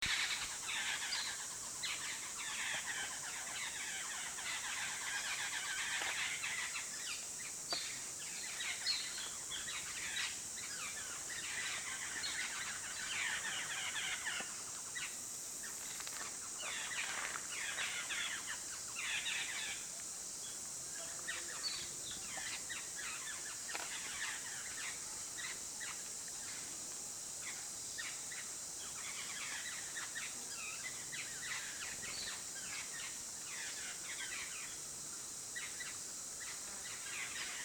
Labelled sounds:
Orange-billed Babbler (Argya rufescens)
- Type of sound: call
- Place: Sinharaja Forest Reserve, Sri Lanka
- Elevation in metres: 650
- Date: 2014-01-15 08:30